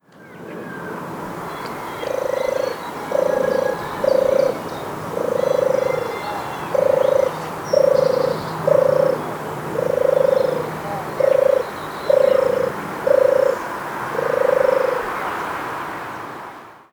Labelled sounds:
European Turtle Dove (Streptopelia turtur)
- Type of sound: song
- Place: De Cocksdorp, Texel, Noord-Holland, Netherlands
- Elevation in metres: 0
- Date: 2015-04-26 12:00